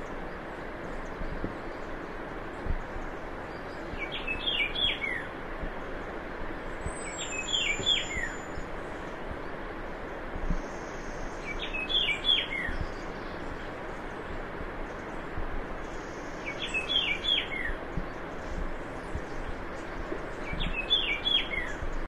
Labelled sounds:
Rufous-browed Peppershrike (Cyclarhis gujanensis)
- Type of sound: song